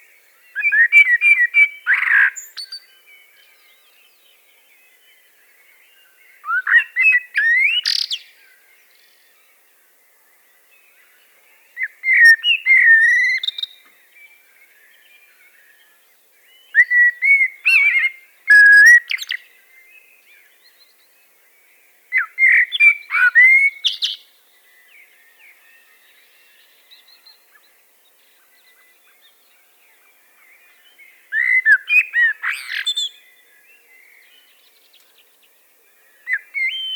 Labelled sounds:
Common Blackbird (Turdus merula)